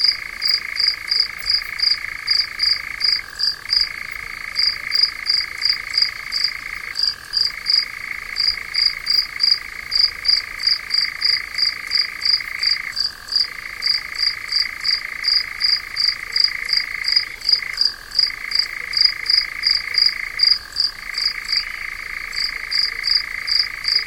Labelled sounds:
European Nightjar (Caprimulgus europaeus)
- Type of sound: song